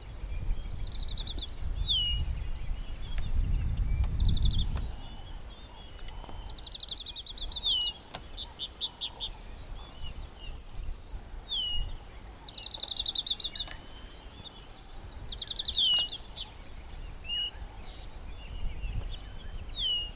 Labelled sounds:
Rufous-naped Lark (Mirafra africana)
- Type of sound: call